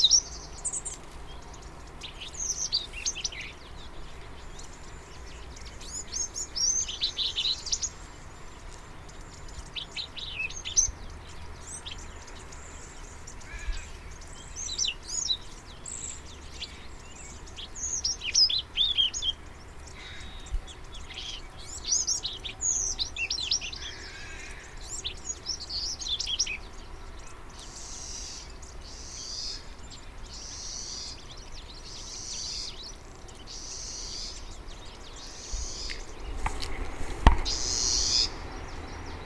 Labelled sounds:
Bewick's Wren (Thryomanes bewickii)